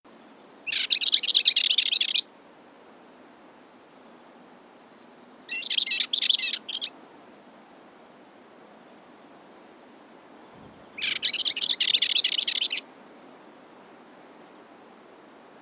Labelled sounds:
Balearic Warbler (Curruca balearica)
- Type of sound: song
- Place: Migjorn (near Felanitx), Islas Baleares, Islas Baleares, Spain
- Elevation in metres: 10
- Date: 2018-04-08 19:00